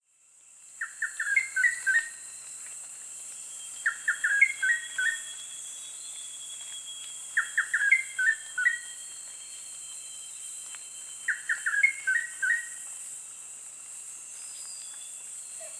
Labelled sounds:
Greater Racket-tailed Drongo (Dicrurus paradiseus)
- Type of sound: song
- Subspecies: hypoballus
- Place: Fraser's Hill, Pahang, Malaysia
- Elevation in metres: 1310
- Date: 1988-02-15 07:30